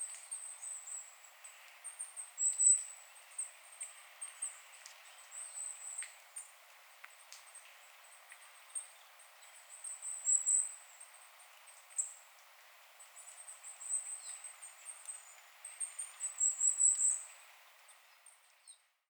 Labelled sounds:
Goldcrest (Regulus regulus)
- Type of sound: call